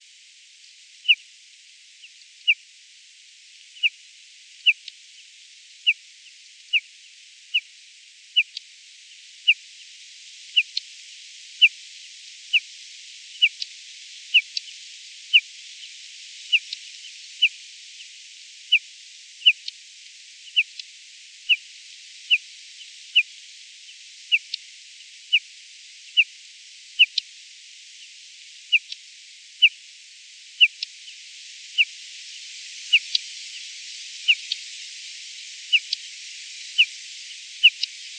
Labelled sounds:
Whinchat (Saxicola rubetra)
- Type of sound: call
- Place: Gmina Białowieża (near Białowieża), hajnowski, podlaskie, Poland
- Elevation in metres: 170
- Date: 2016-07-18 06:00